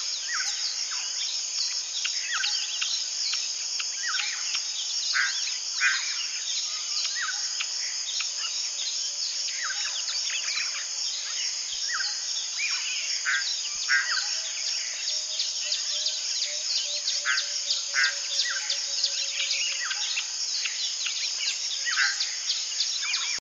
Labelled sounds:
Chinspot Batis (Batis molitor)